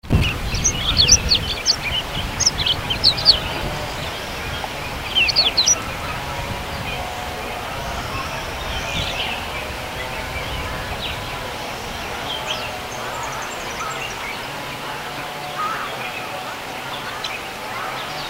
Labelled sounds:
Yellow-fronted Canary (Crithagra mozambica)
- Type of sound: song
- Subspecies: punctigula
- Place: Mount Oku, Bamenda Highlands, Cameroon
- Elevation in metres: 1300
- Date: 2012-04-03